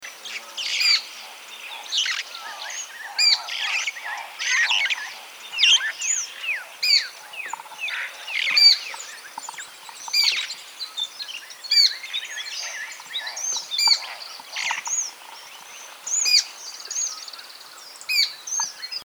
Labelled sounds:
Red-fronted Parrot (Poicephalus gulielmi)
- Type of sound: flight call
- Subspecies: massaicus
- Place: Arusha National Park, big clearing above Fig Tree, Arusha Region, Tanzania
- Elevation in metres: 2000
- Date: 2017-11-10 18:55